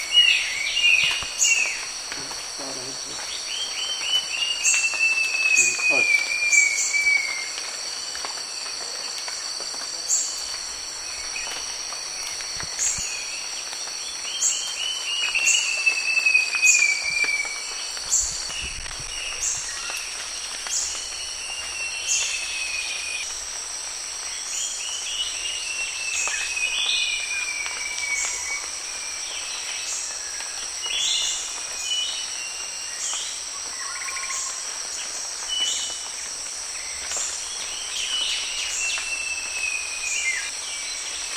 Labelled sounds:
Short-tailed Babbler (Pellorneum malaccense)
- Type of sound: song
- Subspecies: malaccense
- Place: Taman Negara, Sungai Relau, Merapoh, Pahang, Malaysia
- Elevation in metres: 180
- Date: 2013-09-08 09:00